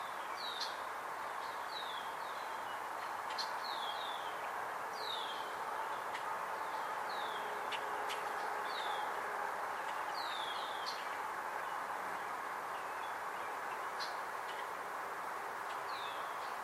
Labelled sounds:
Red-winged Blackbird (Agelaius phoeniceus)